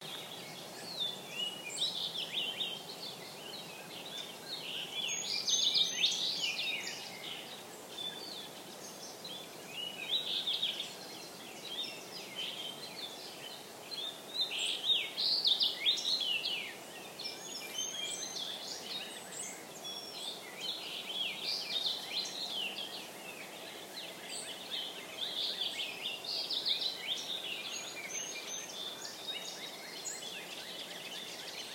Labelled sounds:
Red Fox Sparrow (Passerella iliaca)
- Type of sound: song
- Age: adult
- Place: Chain-O-Lakes State Park, Lake County, Illinois, United States
- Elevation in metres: 240
- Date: 2018-04-02 08:30